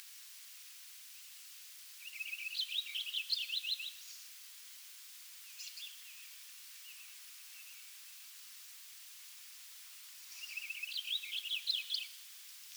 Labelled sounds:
Purple Finch (Haemorhous purpureus)
- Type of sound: song
- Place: Shelton, Mason County, Washington, United States
- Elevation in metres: 10
- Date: 2019-03-23 09:00